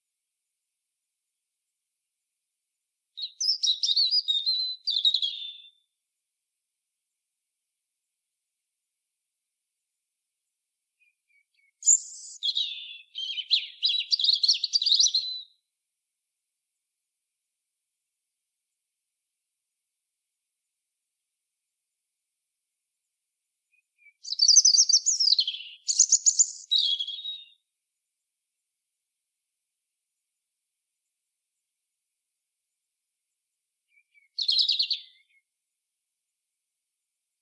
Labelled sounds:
European Robin (Erithacus rubecula)
- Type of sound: song